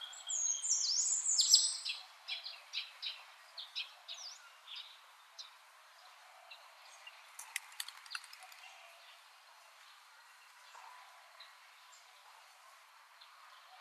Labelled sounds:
Yellow-browed Warbler (Phylloscopus inornatus)